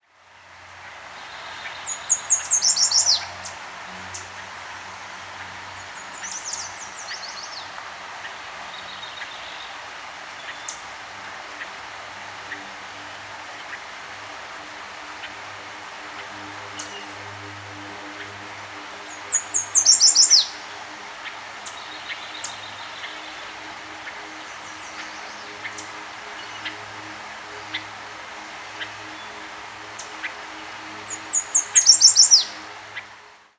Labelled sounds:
American Yellow Warbler (Setophaga aestiva)
- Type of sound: call, song
- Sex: male
- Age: adult
- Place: Pella Crossing, Boulder Cty, Colorado, United States
- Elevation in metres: 1500
- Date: 2021-05-21 13:03
- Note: Birds # 3 and # 3 singing from Cottonwood Trees right next to one another